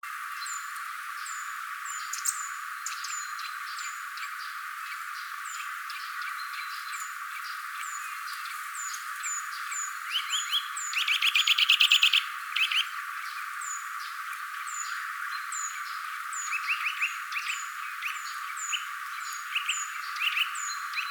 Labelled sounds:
Eurasian Nuthatch (Sitta europaea)
- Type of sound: call
- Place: Cheboksary, gorod Cheboksary, Республика Чувашская - Чувашия, Russian Federation
- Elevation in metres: 190
- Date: 2014-03-14 12:00